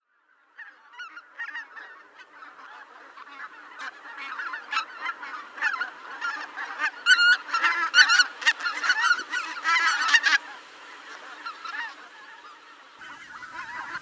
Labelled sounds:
Greater White-fronted Goose (Anser albifrons)
- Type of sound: flight call
- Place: Brussa di Caorle, Venezia, Veneto, Italy
- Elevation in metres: 0
- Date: 2017-01-07 12:00